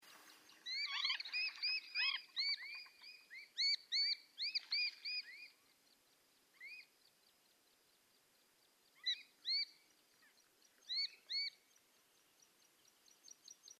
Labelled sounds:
Little Grebe (Tachybaptus ruficollis)
- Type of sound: alarm call
- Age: adult
- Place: Qingcao Sha Reservoir, Shanghai, Shanghai, China
- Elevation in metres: 0
- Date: 2018-04-02 14:00
- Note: BY TASCAM 70D & CICADA